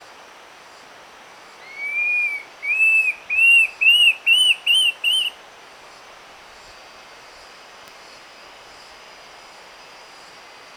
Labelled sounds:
Tufted Antshrike (Mackenziaena severa)
- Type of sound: song
- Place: Brotas, Brotas, São Paulo, Brazil
- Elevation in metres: 650
- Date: 2019-12-24 17:30